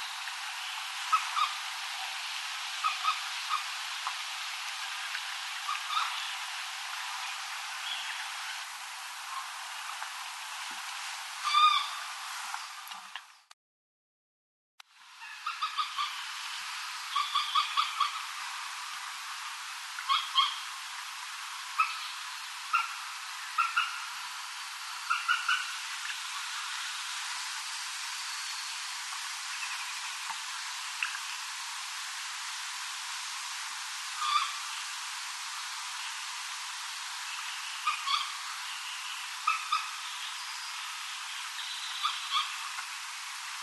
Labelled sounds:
Common Moorhen (Gallinula chloropus)